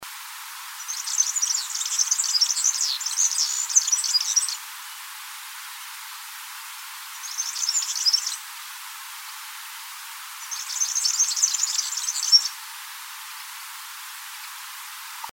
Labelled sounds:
European Serin (Serinus serinus)
- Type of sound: song
- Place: Barragem do Roxo, Beja, Portugal
- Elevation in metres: 150
- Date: 2018-07-02 08:00